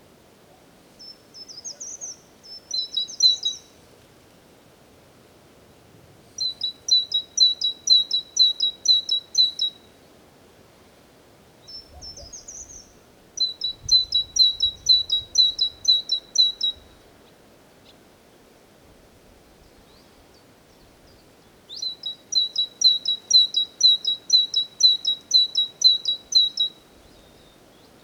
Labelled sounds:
Great Tit (Parus major)
- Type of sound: song